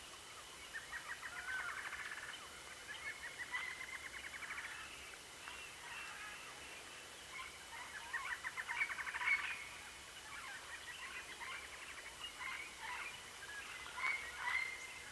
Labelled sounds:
Planalto Slaty Antshrike (Thamnophilus pelzelni)
- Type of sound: song
- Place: Santo Antônio do Leverger, Mato Grosso, Brazil
- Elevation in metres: 150
- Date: 2012-07-19 06:30